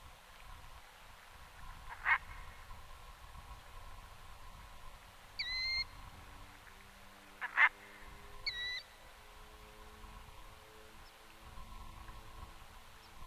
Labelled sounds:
White-faced Ibis (Plegadis chihi)
- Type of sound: call